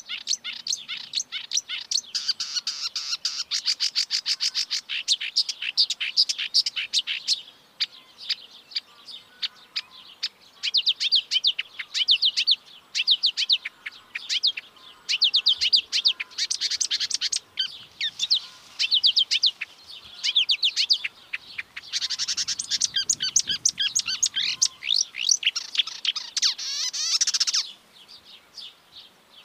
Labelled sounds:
Marsh Warbler (Acrocephalus palustris)
- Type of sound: song